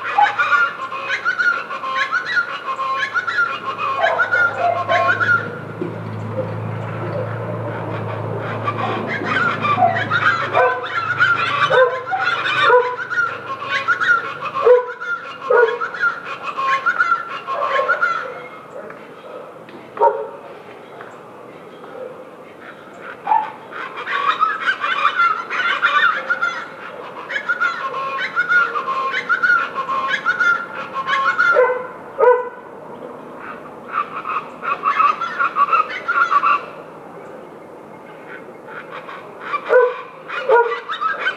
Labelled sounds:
Plain Chachalaca (Ortalis vetula)
- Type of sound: song